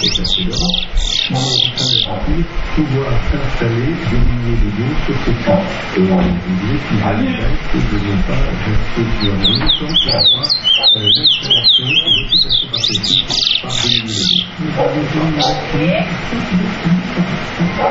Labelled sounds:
Chestnut-bellied Seed Finch (Sporophila angolensis)
- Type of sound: song